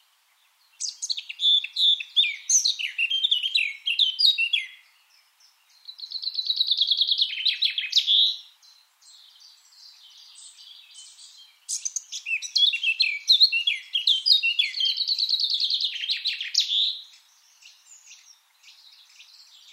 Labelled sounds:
Eurasian Blackcap (Sylvia atricapilla)
- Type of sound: song